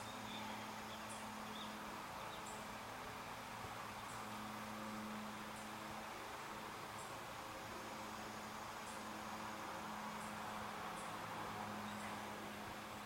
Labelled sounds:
Chipping Sparrow (Spizella passerina)
- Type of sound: call